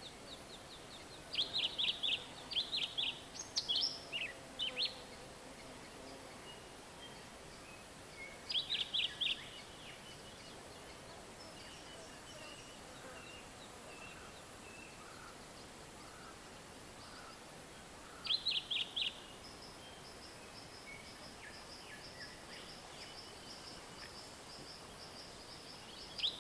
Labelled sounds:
Lemon-bellied Flyrobin (Microeca flavigaster)